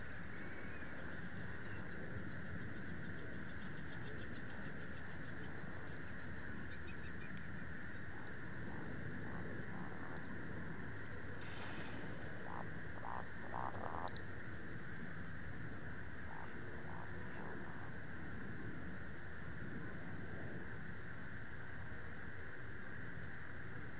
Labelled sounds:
Eurasian Woodcock (Scolopax rusticola)
- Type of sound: nocturnal flight call
- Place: Wellerlooi, Bergen, Limburg, Netherlands
- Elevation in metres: 20
- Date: 2023-04-29 21:20